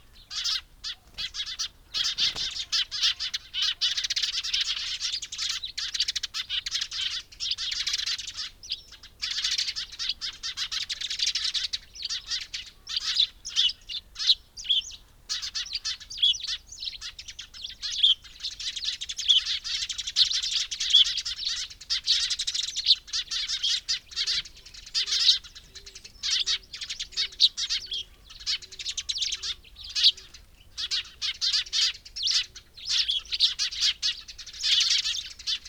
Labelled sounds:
Eurasian Tree Sparrow (Passer montanus)
- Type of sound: call